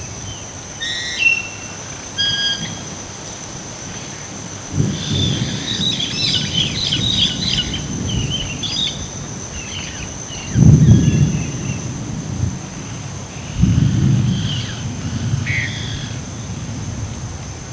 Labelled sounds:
White-bellied Parrot (Pionites leucogaster)
- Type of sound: call
- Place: Cocha Cashu Biological Station, Manu National Park, Peru
- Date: 2001-09-23
- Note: calls given by perched birds just before storm. Habitat: Evergreen lowland forest, Flood plain forest. Ref: CC9A700